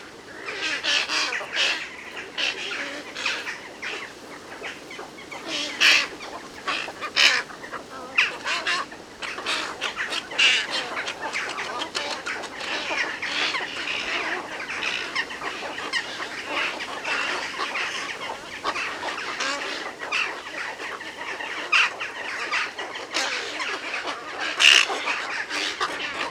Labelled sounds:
Western Cattle Egret (Bubulcus ibis)